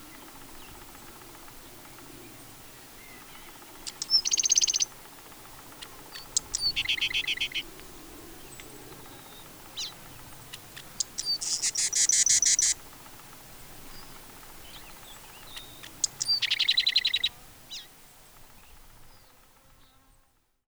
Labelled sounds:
Grass Wren (Cistothorus platensis)
- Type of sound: canto